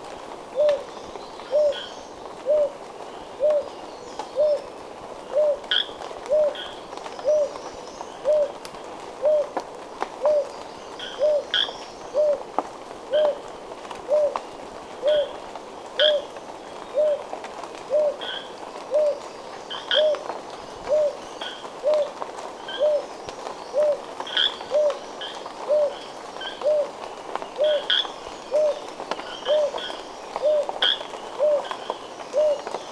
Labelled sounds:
Bronze Ground Dove (Pampusana beccarii)
- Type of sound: song